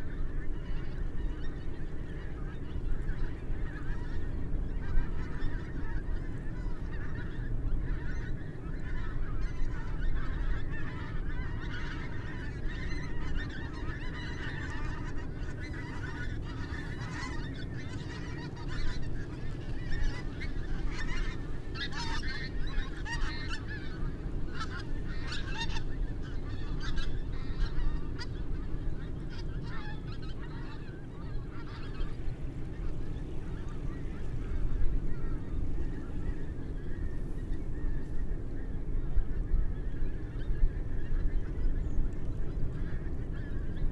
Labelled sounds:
Pink-footed Goose (Anser brachyrhynchus)